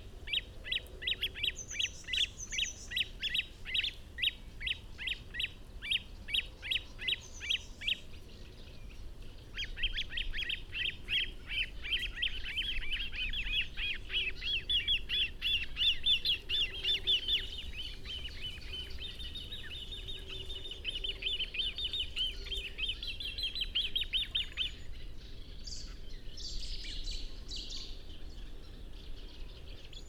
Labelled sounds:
Great Crested Grebe (Podiceps cristatus)
- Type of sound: call